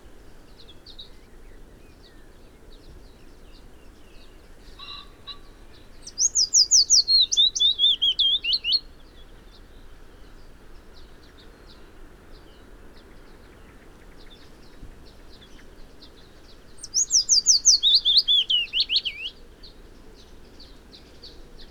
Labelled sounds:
Willow Warbler (Phylloscopus trochilus)
- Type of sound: song